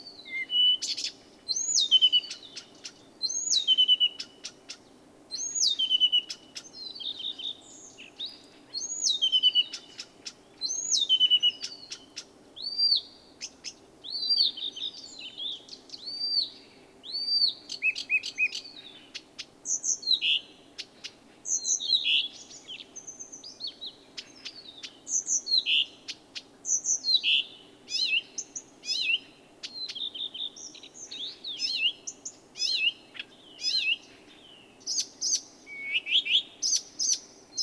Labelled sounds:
Blyth's Reed Warbler (Acrocephalus dumetorum)